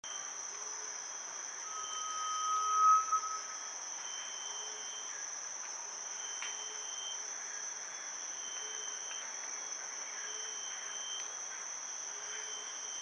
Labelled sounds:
Garnet Pitta (Erythropitta granatina)
- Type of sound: song
- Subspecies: coccinea
- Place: Taman Negara: Merapoh entrance road, Pahang, Malaysia
- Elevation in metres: 180
- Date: 2016-08-23 11:00